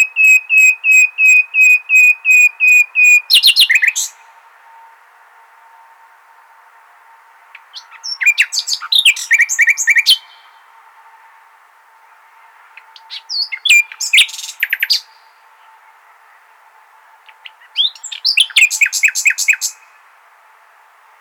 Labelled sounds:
Common Nightingale (Luscinia megarhynchos)
- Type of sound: song